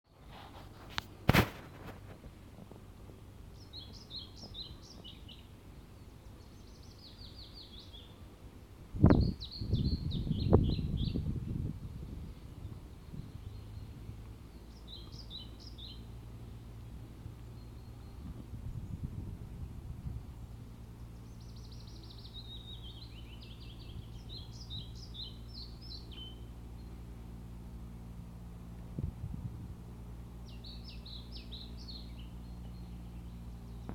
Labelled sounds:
European Pied Flycatcher (Ficedula hypoleuca)
- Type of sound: song
- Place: Bölesholmarna, Umeå, Västerbottens län, Sweden
- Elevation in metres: 10
- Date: 2017-05-30 14:00
- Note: Two birds, the second is a Willow Warbler, but what is the first one?